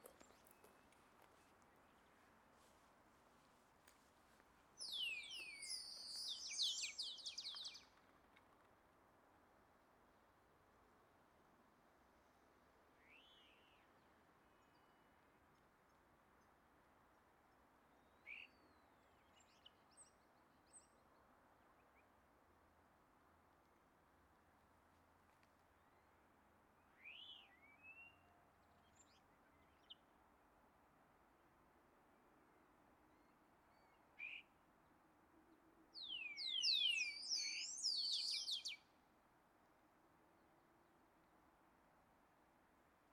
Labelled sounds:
Spotless Starling (Sturnus unicolor)
- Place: Alacantí (near San Vicente del Raspeig), Alicante, Comunidad Valenciana, Spain
- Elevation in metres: 90
- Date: 2021-01-19 17:30
- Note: On top of one of the university buildings, a group of 6 individuals. Taken about an hour before dusk, clear skies